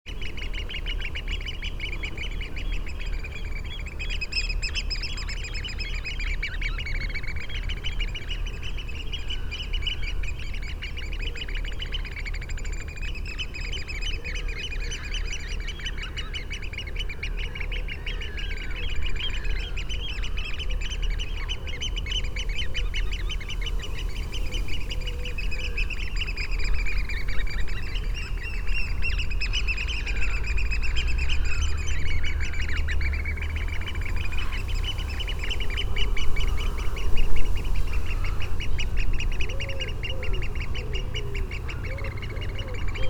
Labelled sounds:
Eurasian Oystercatcher (Haematopus ostralegus)
- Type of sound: call
- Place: Jenkinstown, Louth, County Louth, Ireland
- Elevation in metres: 0
- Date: 2022-07-20 14:00